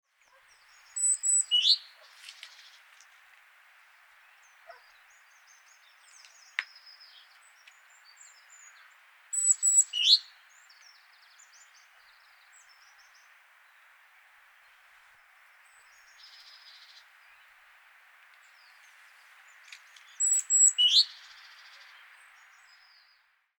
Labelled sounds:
Great Tit (Parus major)
- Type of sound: call
- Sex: male
- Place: Mława (near Mlawa), Mława County, Masovian Voivodeship, Poland
- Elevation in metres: 140
- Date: 2014-03-18 11:30
- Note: Habitat: garden in the suburbs